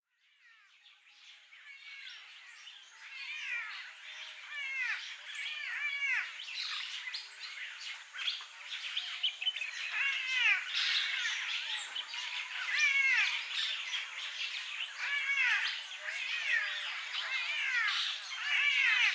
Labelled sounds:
Splendid Starling (Lamprotornis splendidus)
- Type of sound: song
- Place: Abca's Creek Lodge, Bintang, Gambia
- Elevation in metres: 10
- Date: 2022-02-07 17:14